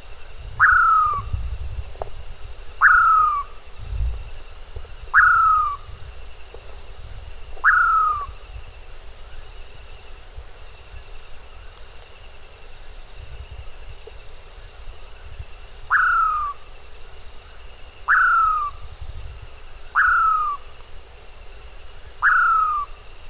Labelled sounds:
Ocellated Poorwill (Nyctiphrynus ocellatus)
- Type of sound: song